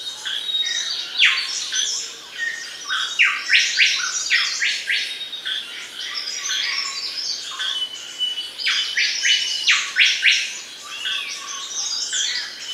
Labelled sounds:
Hooded Whistler (Pachycephala implicata)
- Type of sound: song